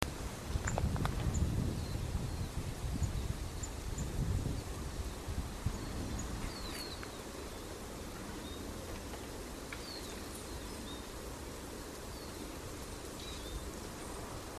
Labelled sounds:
Eurasian Siskin (Spinus spinus)
- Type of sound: call
- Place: Heiligenberg (Heidelberg), Karlsruhe, Baden-Württemberg, Germany
- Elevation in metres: 440
- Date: 2019-02-15 10:48